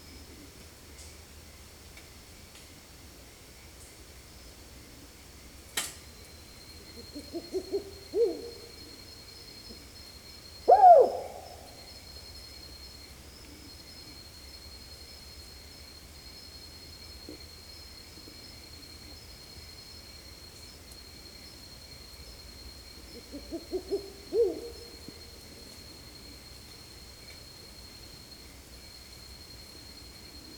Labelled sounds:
Black-banded Owl (Strix huhula)